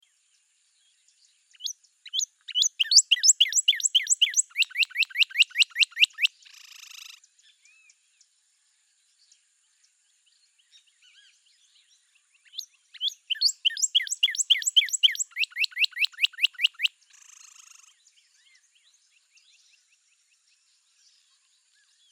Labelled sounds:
Northern Cardinal (Cardinalis cardinalis)
- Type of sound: song
- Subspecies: affinis
- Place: Tesia, Rio Mayo, Sonora, Mexico
- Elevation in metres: 50
- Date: 2019-07-20 06:51
- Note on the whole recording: singing from inside the crown of a 4 m mesquite